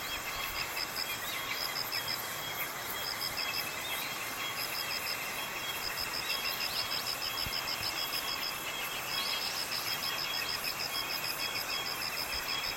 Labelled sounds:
Okinawa Rail (Hypotaenidia okinawae)
- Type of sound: call
- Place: Kunigami, Okinawa, Japan
- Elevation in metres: 120
- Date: 2014-10-29 09:30